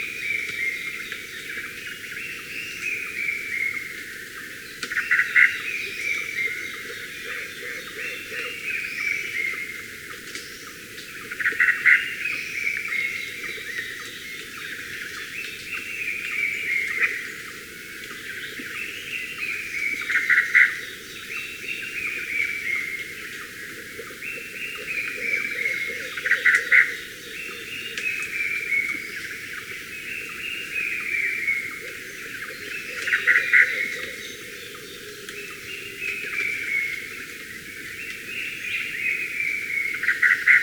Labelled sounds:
Barred Long-tailed Cuckoo (Cercococcyx montanus)
- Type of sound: song